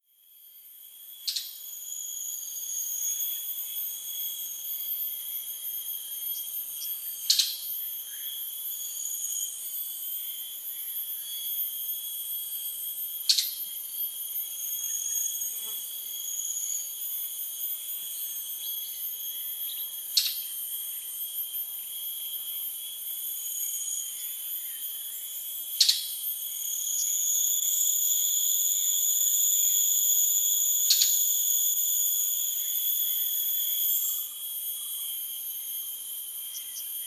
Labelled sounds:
Spectacled Spiderhunter (Arachnothera flavigaster)
- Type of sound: call
- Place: Taman Negara National Park, Malaysia
- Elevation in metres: 110
- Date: 1988-02-24 09:30
- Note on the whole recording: call of displaying male